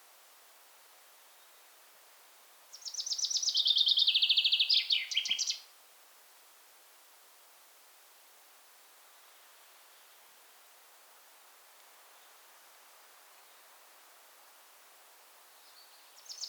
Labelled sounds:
Common Chaffinch (Fringilla coelebs)
- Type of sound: song